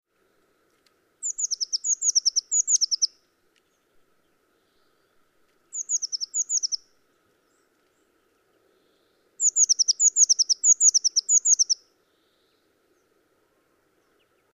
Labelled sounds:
Eurasian Blue Tit (Cyanistes caeruleus)
- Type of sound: Song
- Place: Amperna, Brevik, Västergötland, Sweden
- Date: 2008-03-30